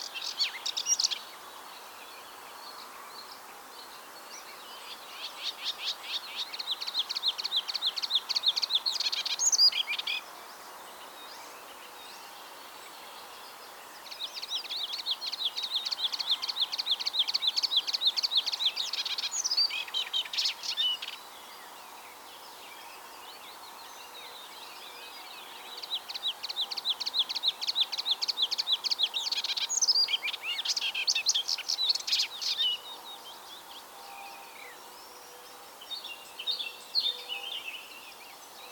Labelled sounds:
Melodious Warbler (Hippolais polyglotta)
- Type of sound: song